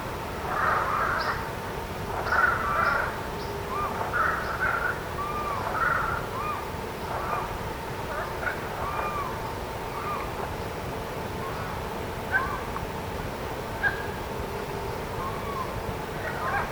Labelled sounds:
Hyacinth Macaw (Anodorhynchus hyacinthinus)
- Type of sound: call